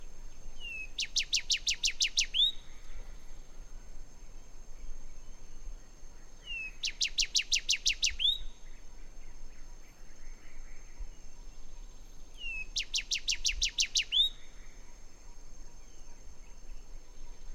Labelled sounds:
Cinnamon Bracken Warbler (Bradypterus cinnamomeus)
- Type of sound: song
- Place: Itombwe Mountains, Kangala Forest, Congo (Democratic Republic)
- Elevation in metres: 2450
- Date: 2012-04-10
- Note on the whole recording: Natural vocalization. Seen. Different individual than other B. cinnamomeus recordings from same date and location